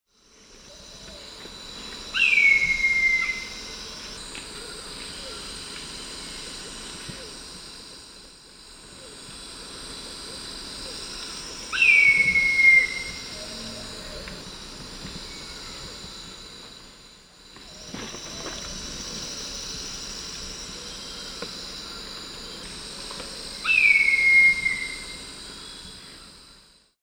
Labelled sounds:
Slate-colored Hawk (Buteogallus schistaceus)
- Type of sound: call, calls
- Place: Orellana: 'Yuturi Lodge', s-bank Río Napo, Ecuador
- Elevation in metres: 220